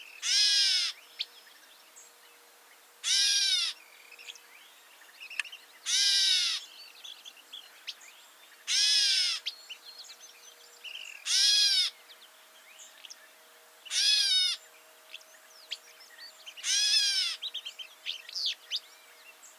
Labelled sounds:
Willow Flycatcher (Empidonax traillii)
- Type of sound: call